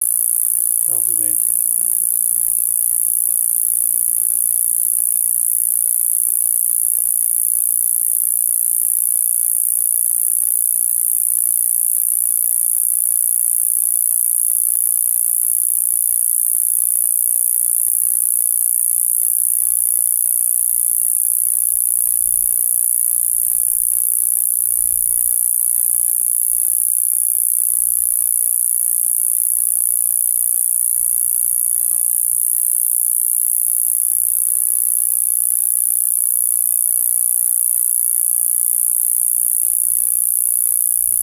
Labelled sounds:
Heath Bushcricket (Gampsocleis glabra)
- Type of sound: calling song
- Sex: male
- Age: adult
- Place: Oldenbroek, military grounds, Netherlands
- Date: 1999-08-30
- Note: dier 2